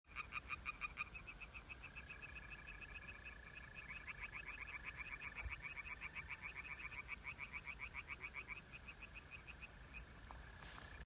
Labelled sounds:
Hyla intermedia
- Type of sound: advertisement call
- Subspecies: perrini
- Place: Finale Emilia, Province of Modena, Emilia-Romagna, Italy
- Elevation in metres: 10
- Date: 2024-04-07 20:04